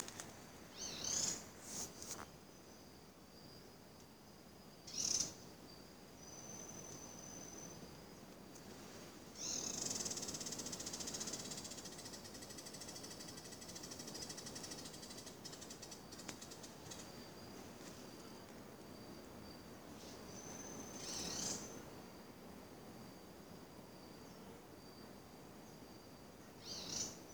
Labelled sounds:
Rufous-breasted Wren (Pheugopedius rutilus)
- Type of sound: alarm call, call
- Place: Los Naranjos, Boquete, Provincia de Chiriquí, Panama
- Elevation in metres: 1600
- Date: 2014-06-28 08:00